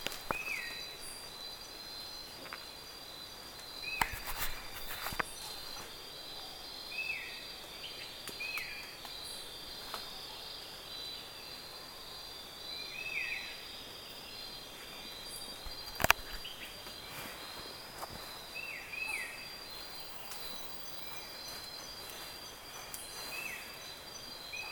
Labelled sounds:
Spotted Wood Kingfisher (Actenoides lindsayi)
- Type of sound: call
- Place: Sibaliw Research Station Panay, Philippines
- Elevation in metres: 800
- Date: 2017-03-14 04:30